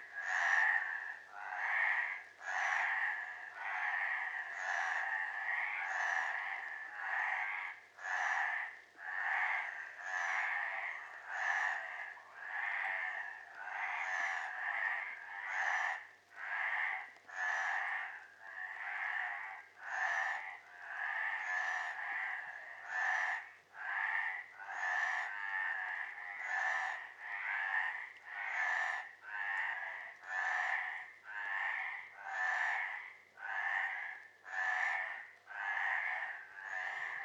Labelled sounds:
Mediterranean Tree Frog (Hyla meridionalis)
- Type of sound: advertisement call